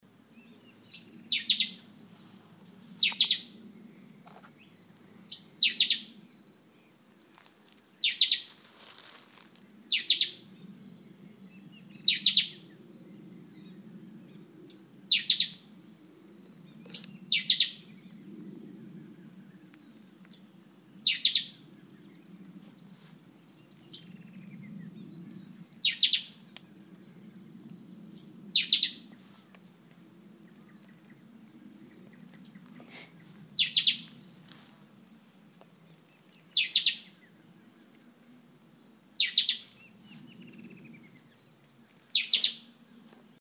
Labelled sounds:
Buffy-fronted Seedeater (Sporophila frontalis)
- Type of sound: call, song
- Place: Serra da Ferrugem, Conceição do Mato Dentro, Minas Gerais, Brazil
- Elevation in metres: 1000
- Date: 2011-01-22 06:13